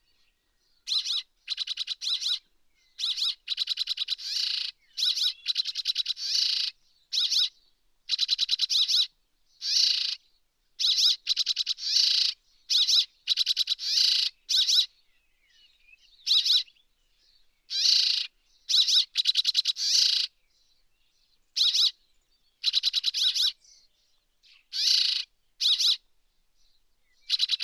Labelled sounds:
Rock Sparrow (Petronia petronia)
- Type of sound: song